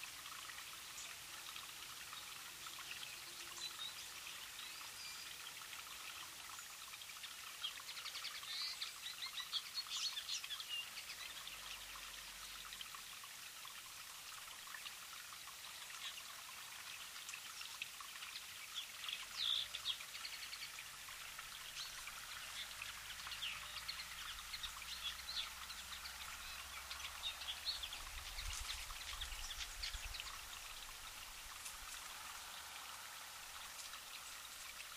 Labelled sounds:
Common Linnet (Linaria cannabina)